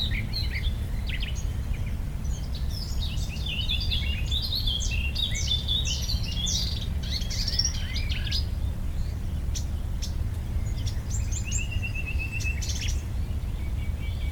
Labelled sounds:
Marsh Warbler (Acrocephalus palustris)
- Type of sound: song